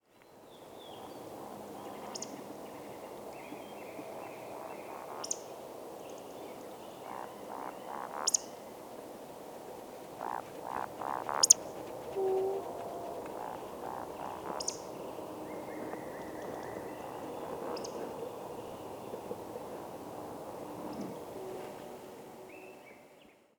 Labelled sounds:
Eurasian Woodcock (Scolopax rusticola)
- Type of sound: flight call, song
- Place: ROD Browarnik (near Tychy), Tychy, śląskie, Poland
- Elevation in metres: 260
- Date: 2021-04-25 20:25